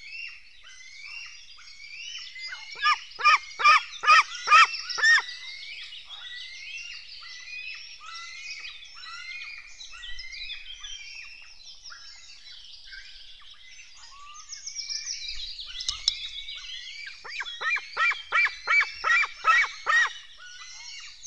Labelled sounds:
White-tailed Eagle (Haliaeetus albicilla)
- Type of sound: begging call